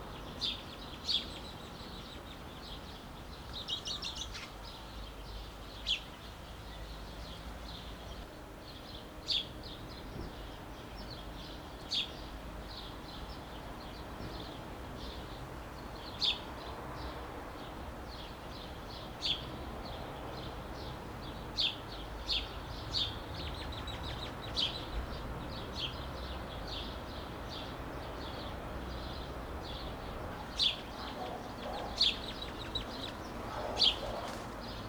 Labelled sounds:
House Sparrow (Passer domesticus)